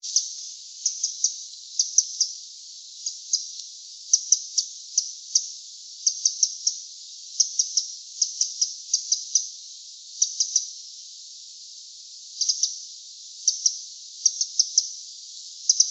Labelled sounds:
European Robin (Erithacus rubecula)
- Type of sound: alarm call
- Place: Sainte-Engrâce, Pyrénées-Atlantiques, Aquitaine, France
- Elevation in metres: 1400
- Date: 2013-07-24 14:00
- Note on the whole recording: Alert call of European Robin, like XC142257 ?